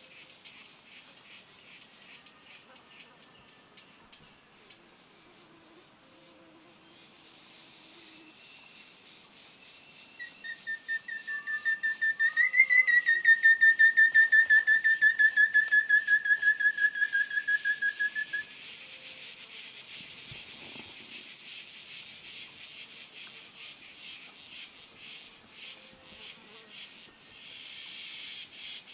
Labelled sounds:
Rufous-fronted Antthrush (Formicarius rufifrons)
- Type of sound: song